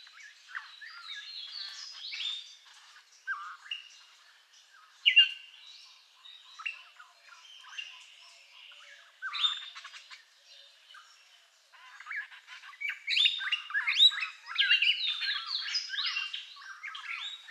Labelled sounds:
Blue Mockingbird (Melanotis caerulescens)
- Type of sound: song